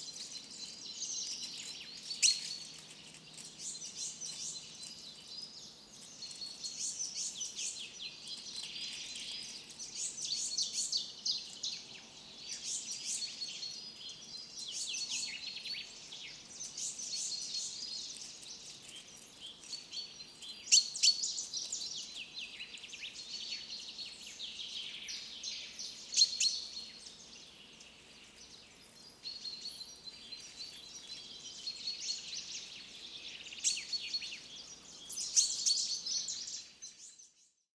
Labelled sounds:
Common Chaffinch (Fringilla coelebs)
- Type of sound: call